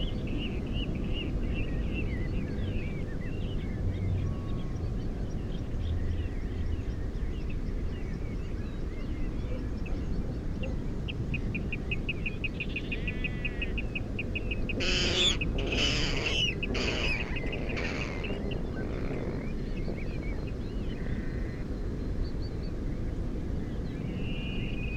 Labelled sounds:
Water Rail (Rallus aquaticus)